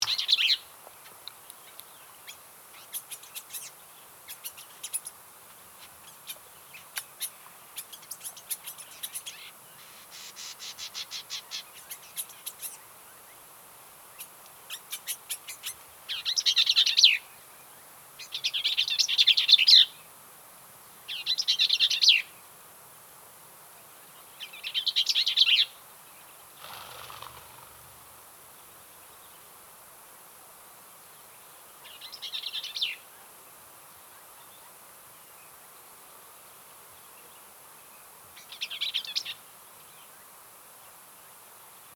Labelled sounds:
Bell's Vireo (Vireo bellii)
- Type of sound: song
- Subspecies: arizonae
- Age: adult
- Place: Date Creek Ranch (Private), Yavapai County, Arizona, United States
- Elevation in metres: 900
- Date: 2022-04-17 05:30
- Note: About 5m away in mesquite scrub near riparian